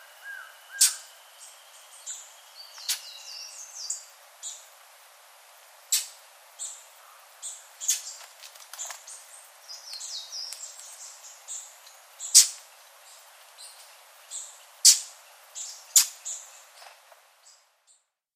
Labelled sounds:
Rufous Gnateater (Conopophaga lineata)
- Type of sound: call
- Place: Parque Estadual Intervales, SP, Brazil
- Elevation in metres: 800
- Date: 2016-09-10 08:45